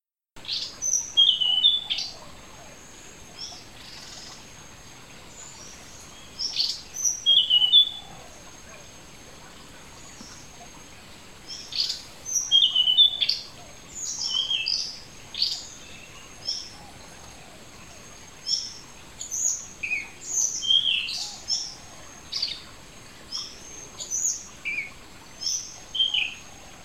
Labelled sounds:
Hainan Blue Flycatcher (Cyornis hainanus)
- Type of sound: song
- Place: Si Satchanalai National Park (near Ban Kaeng), Si Satchanalai District, Sukhothai, Thailand
- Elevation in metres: 320
- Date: 2021-10-11 16:30